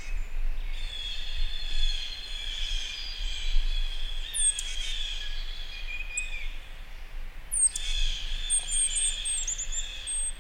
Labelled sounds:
Tufted Titmouse (Baeolophus bicolor)